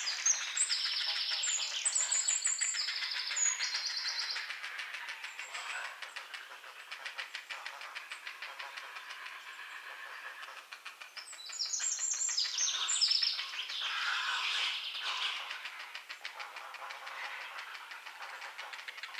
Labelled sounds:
Grey Heron (Ardea cinerea)